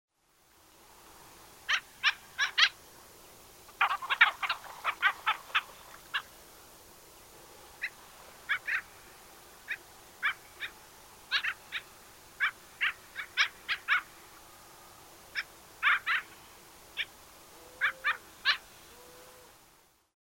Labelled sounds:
Black Skimmer (Rynchops niger)
- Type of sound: call
- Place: Estuario arroyo Maldonado, Maldonado, Uruguay
- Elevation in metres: 1
- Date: 2005-02-17